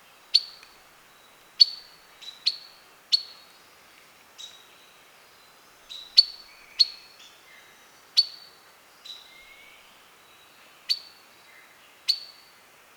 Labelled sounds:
Streaked Wren-Babbler (Gypsophila brevicaudata)
- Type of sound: alarm call